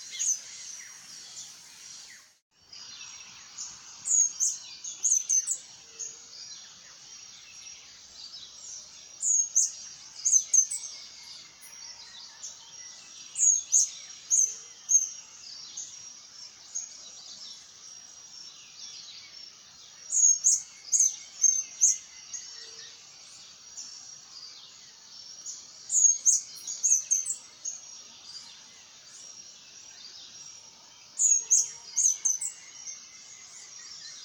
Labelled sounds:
Rufous-tailed Hummingbird (Amazilia tzacatl)
- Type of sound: song